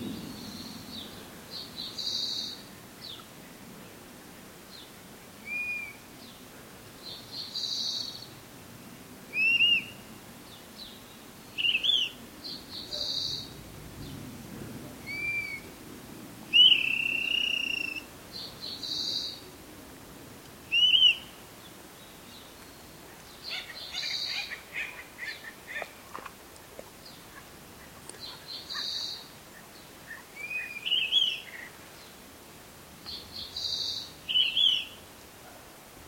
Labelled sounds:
Dusky-capped Flycatcher (Myiarchus tuberculifer)